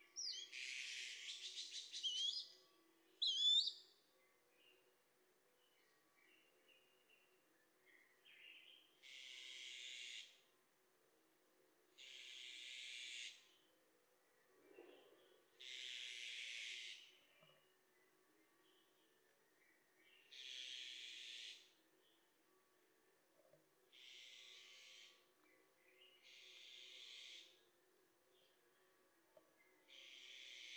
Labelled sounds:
Azure-winged Magpie (Cyanopica cyanus)